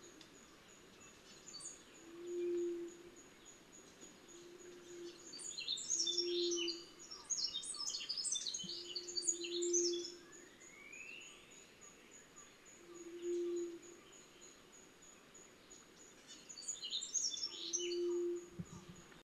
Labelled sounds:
White-faced Quail-Dove (Zentrygon albifacies)
- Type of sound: song